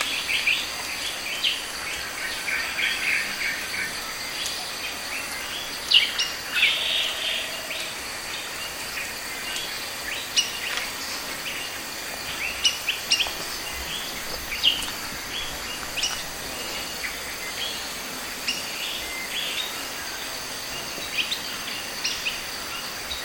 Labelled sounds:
Black-headed Bulbul (Brachypodius melanocephalos)
- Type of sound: song